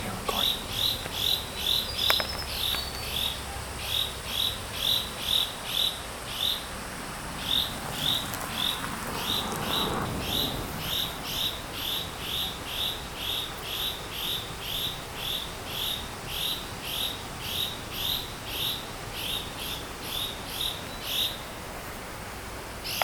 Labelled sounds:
Temminck's Babbler (Pellorneum pyrrogenys)
- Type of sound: alarm call
- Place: Mt Kinabalu Nr Park HQ Sabah, Malaysia
- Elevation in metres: 1563
- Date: 2018-03-31 15:30